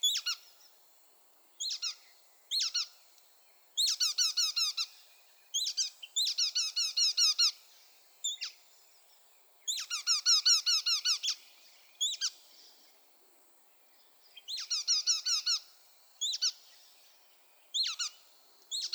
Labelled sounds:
Brown-headed Nuthatch (Sitta pusilla)
- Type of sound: song